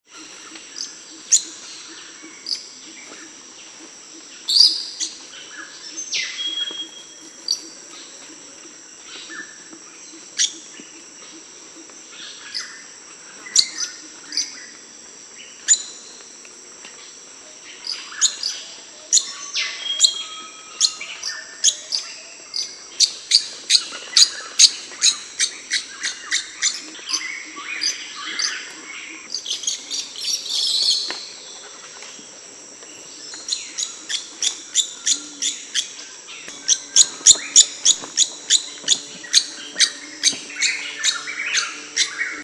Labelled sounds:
Salvadori's Fig Parrot (Psittaculirostris salvadorii)
- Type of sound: call
- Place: Nimbokrang, Papua, New Guinea, Indonesia
- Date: 2009-07-12
- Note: One par at nest